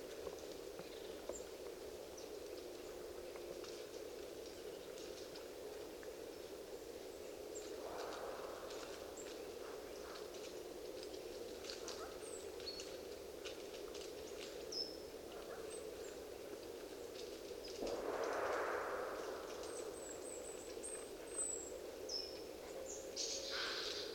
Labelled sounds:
Long-tailed Tit (Aegithalos caudatus)